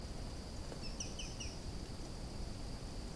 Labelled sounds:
Sharp-shinned Hawk (Accipiter striatus)
- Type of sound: call
- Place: Sudbury, Middlesex, Massachusetts, United States
- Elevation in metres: 130
- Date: 2015-09-12 06:30
- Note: A highly vocal Sharp-shinned Hawk was hunting passerines in the morning fog at sunrise on a hilltop. The area concentrates passerine migrants. I saw this bird hide in oaks and pines and attempt to attack Blue Jays, American Goldfinches, and Black-capped Chickadees. This short clip has some funny almost shorebird-like call notes